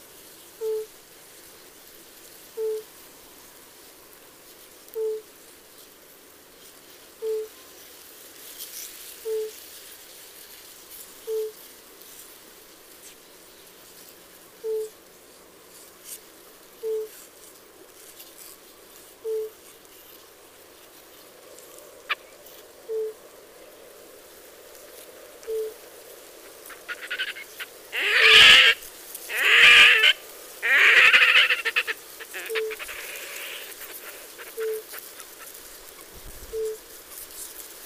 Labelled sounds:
Red-necked Grebe (Podiceps grisegena)
- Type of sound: song
- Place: Sarnów Ponds (Stawy Sarnów koło Kucin), Poland
- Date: 2011-04-04 14:00